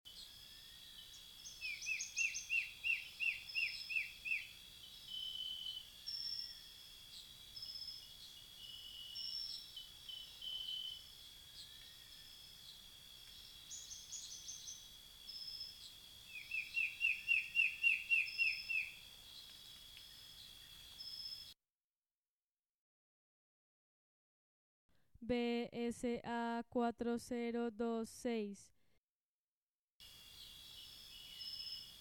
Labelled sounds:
Black-headed Antbird (Percnostola rufifrons)
- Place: PNN Chiribiquete, mesay Alto, Colombia
- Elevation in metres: 350
- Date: 2000-01-01